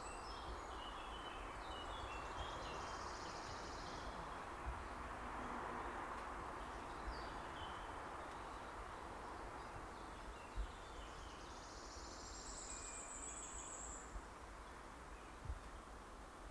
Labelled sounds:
Wood Warbler (Phylloscopus sibilatrix)
- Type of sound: song